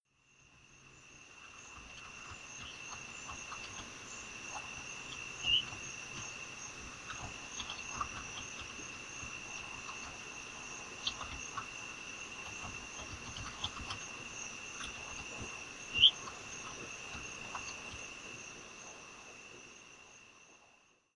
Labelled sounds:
Swainson's Thrush (Catharus ustulatus)
- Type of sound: nocturnal flight call
- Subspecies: swainsoni
- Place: Skidaway Island, Chatham County, GA USA, United States
- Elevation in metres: 0
- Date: 2016-09-21 02:30
- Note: Nocturnal call of migrants flying over my home. Pretty unusual event. Not a heavily migrated route by this species